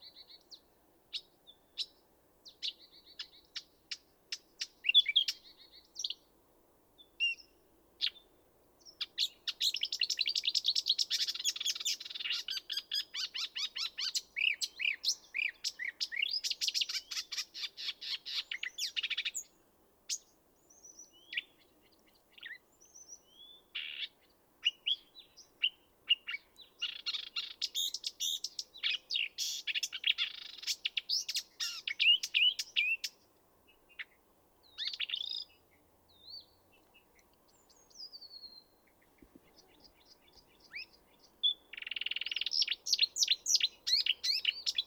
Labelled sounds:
Marsh Warbler (Acrocephalus palustris)
- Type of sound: song